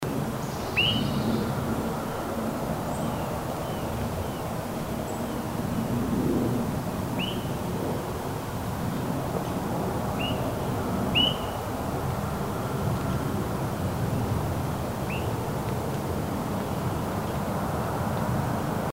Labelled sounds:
Swainson's Thrush (Catharus ustulatus)
- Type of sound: call
- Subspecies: appalachiensis
- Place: Foothills Parkway, Walland, Tennessee, United States
- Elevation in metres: 1000
- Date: 2011-09-28